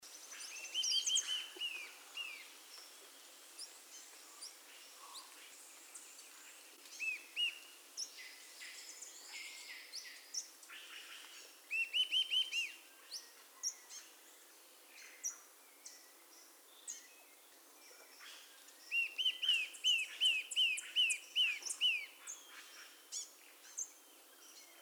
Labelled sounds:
Sibilant Sirystes (Sirystes sibilator)
- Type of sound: song
- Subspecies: sibilator
- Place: Caetes, Espirito Santo, Brazil
- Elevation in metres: 1150
- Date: 2006-10-26 10:00
- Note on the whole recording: Natural daytime call or song from a pair